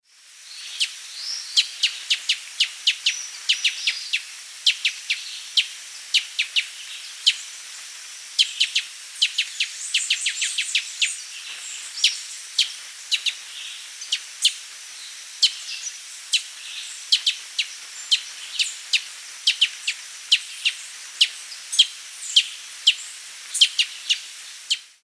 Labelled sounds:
Brazilian Tanager (Ramphocelus bresilia)
- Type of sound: call
- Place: Praia do Felix, Ubatuba, Sao Paulo, Brazil
- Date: 2004-02-16